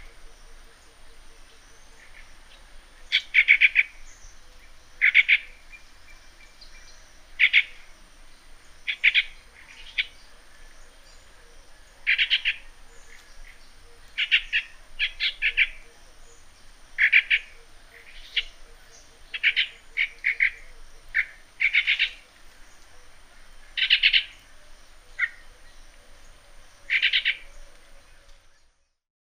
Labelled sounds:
White-throated Greenbul (Phyllastrephus albigularis)
- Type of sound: song